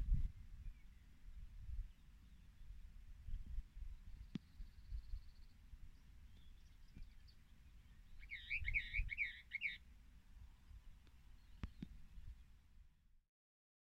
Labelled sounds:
Western Orphean Warbler (Curruca hortensis)
- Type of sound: song